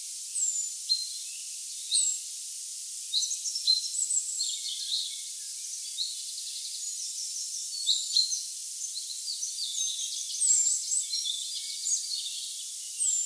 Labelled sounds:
European Robin (Erithacus rubecula)
- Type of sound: alarm call